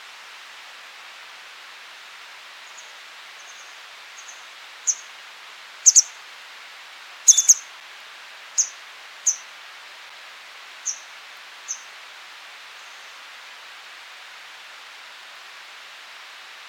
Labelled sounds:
Grey Wagtail (Motacilla cinerea)
- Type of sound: flight call
- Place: Arrondissement de Corte (near Corte), Haute-Corse, Corsica, France
- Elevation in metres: 1400
- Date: 2022-10-11 13:50